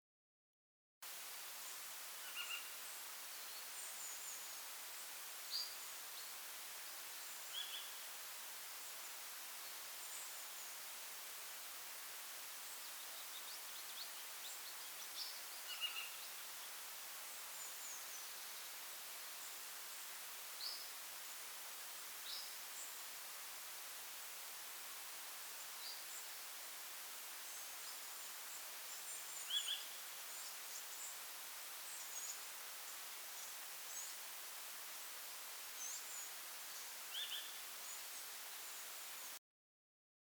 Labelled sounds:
Eurasian Golden Oriole (Oriolus oriolus)
- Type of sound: call
- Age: adult
- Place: Gmina Powidz (near Ostrowo), Powiat słupecki, Wielkopolskie, Poland
- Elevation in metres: 110
- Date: 2020-08-08 07:00